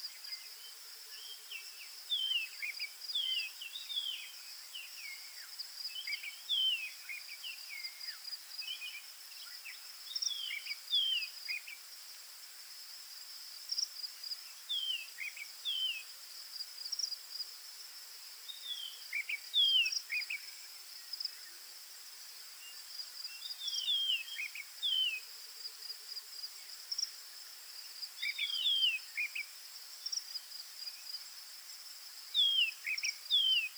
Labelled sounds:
White-browed Scrub Robin (Cercotrichas leucophrys)
- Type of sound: song